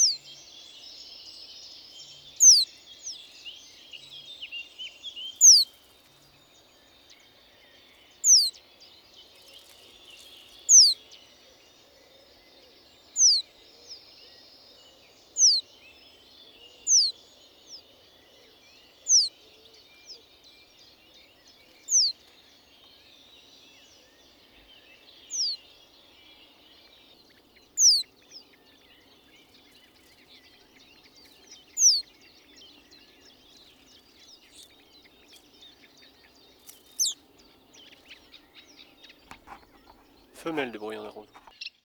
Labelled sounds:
Common Reed Bunting (Emberiza schoeniclus)
- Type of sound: alarm call